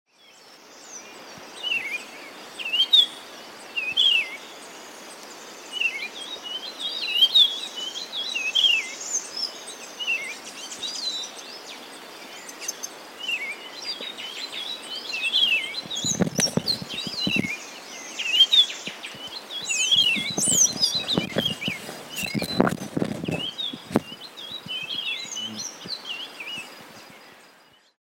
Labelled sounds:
Buff-throated Saltator (Saltator maximus)
- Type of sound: song
- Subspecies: maximus
- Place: Parque Nacional Podocarpus, Bombuscaro, Zamora Chinchipe, Ecuador
- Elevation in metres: 1000
- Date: 2003-11-19 07:00